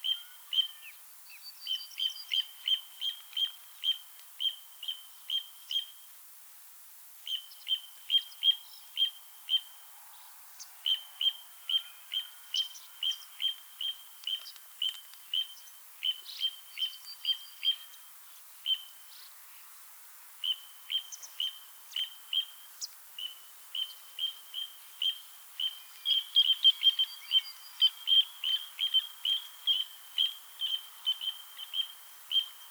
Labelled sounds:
Little Ringed Plover (Charadrius dubius)